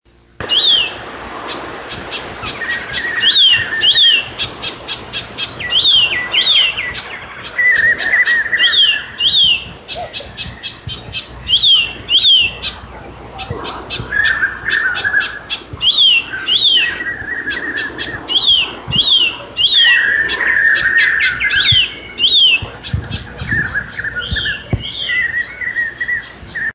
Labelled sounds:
Grey-eyed Greenlet (Hylophilus amaurocephalus)
- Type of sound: song
- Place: Ouricuri, Pernambuco State, Brazil
- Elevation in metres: 350
- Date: 2004-07-08